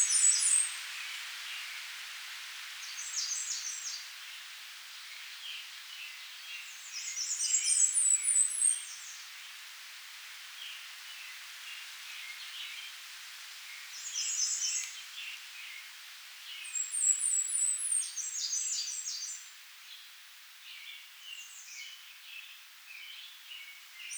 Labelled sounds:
Blackburnian Warbler (Setophaga fusca)
- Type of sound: song